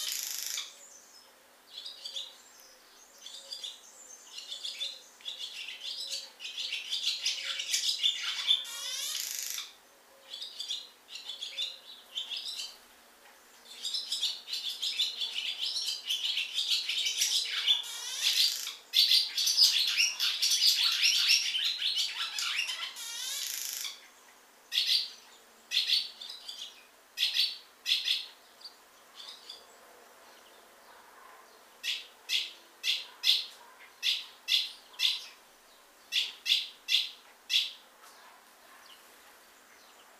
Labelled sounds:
Barn Swallow (Hirundo rustica)